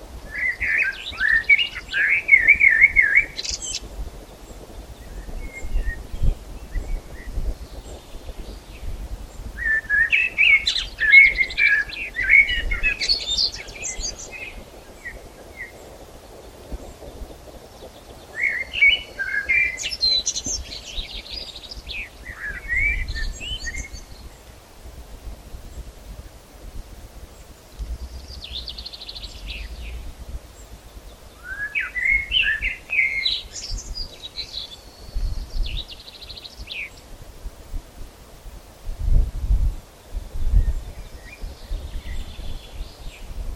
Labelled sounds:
Common Blackbird (Turdus merula)
- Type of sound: song